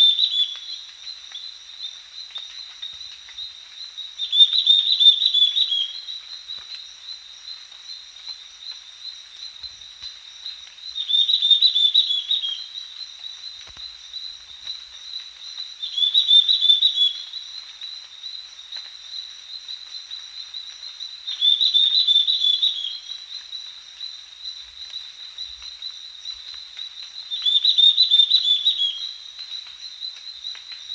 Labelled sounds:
Ferruginous-backed Antbird (Myrmoderus ferrugineus)
- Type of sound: song